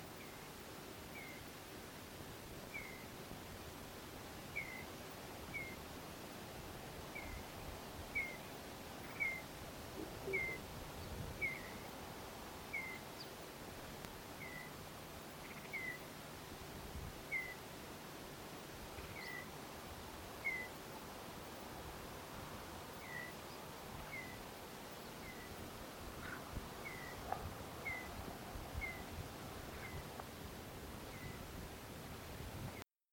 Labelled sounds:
Eurasian Dotterel (Charadrius morinellus)
- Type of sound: flight call
- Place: Parnassia, Netherlands
- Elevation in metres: 10
- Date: 1993-09-12 09:00